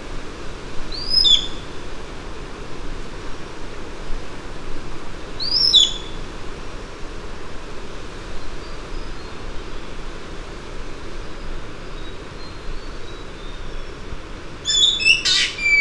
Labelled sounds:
Indochinese Green Magpie (Cissa hypoleuca)
- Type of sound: song
- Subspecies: chauleti
- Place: forest at summit of Bach Ma National Park, Vietnam
- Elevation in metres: 1300
- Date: 2017-02-16 06:09
- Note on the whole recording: Ssp inferred from location. To be verified